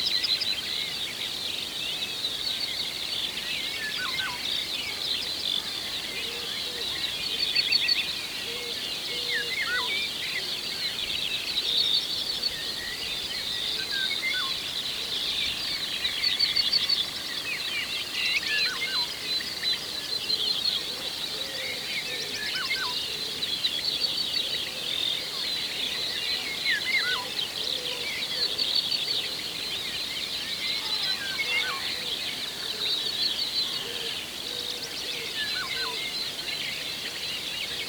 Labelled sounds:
Eurasian Golden Oriole (Oriolus oriolus)